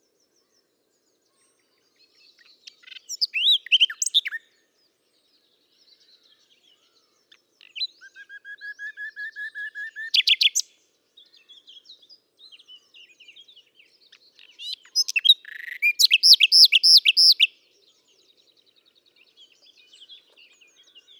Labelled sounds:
Common Nightingale (Luscinia megarhynchos)
- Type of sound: song